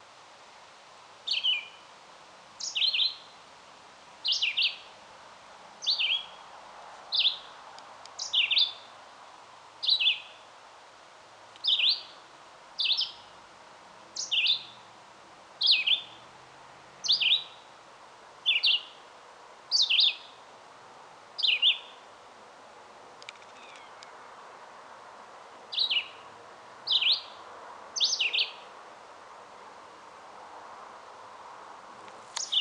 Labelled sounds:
Red-eyed Vireo (Vireo olivaceus)
- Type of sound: song
- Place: La Malbaie, Charlevoix-Est, Québec, Canada
- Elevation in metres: 100
- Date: 2017-06-14 17:30